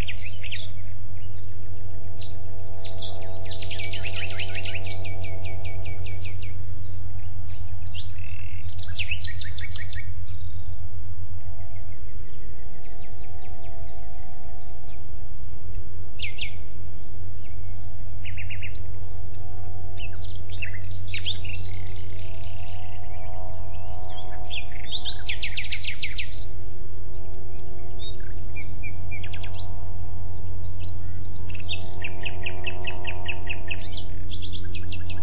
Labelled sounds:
Common Nightingale (Luscinia megarhynchos)
- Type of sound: song